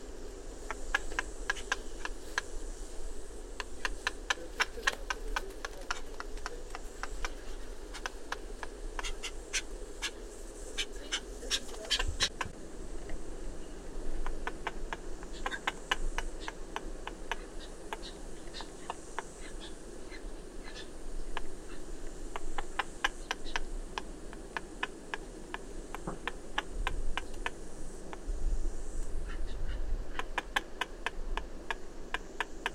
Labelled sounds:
Brown Booby (Sula leucogaster)
- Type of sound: begging call, call
- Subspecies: brewsteri
- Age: juvenile
- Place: isla larga, PN Marietas, Nayarit, Mexico
- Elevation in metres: 10
- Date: 2016-09-16 17:30
- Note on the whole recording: wildtronics mono amplified DR05